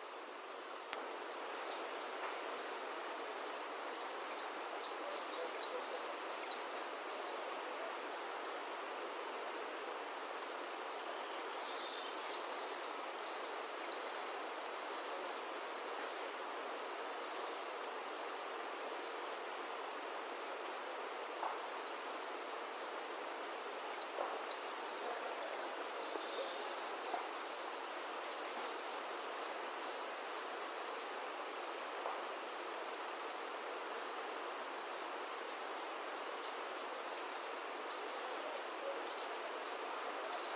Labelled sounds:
Green-and-white Hummingbird (Elliotomyia viridicauda)
- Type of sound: song